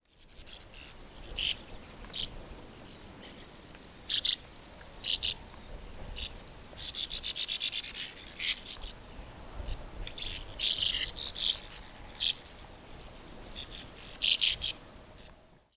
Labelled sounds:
Sand Martin (Riparia riparia)
- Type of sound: call
- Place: Selenga river delta, Buryatiya Republits, Russian Federation
- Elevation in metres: 460
- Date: 2019-06-01 17:00
- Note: Colony